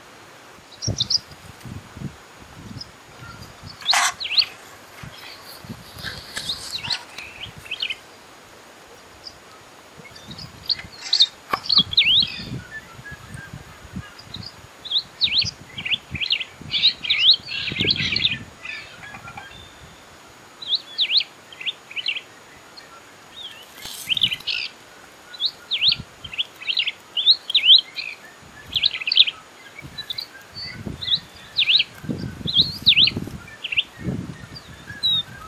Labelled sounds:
Tawny-headed Swallow (Alopochelidon fucata)
- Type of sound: song
- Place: Cocalzinho de Goiás, Goiás, Parque Estadual dos Pirineus, Brazil
- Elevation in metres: 1300
- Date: 2019-07-22 8:01